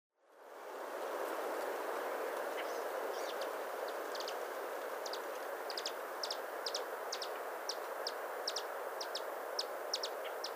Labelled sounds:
Lucifer Sheartail (Calothorax lucifer)
- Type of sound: call
- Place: Laguna Meadows Trail, Big Bend National Park, Brewster Co., Texas, United States
- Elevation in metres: 2000
- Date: 2011-06-20 18:00
- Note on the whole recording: Blue-gray Gnatcatcher and Spotted Towhee background